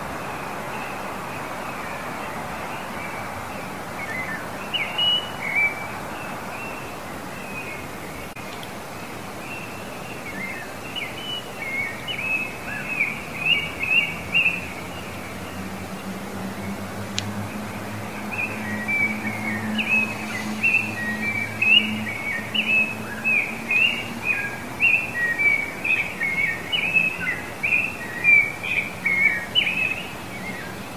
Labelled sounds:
Rufous-bellied Thrush (Turdus rufiventris)
- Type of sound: song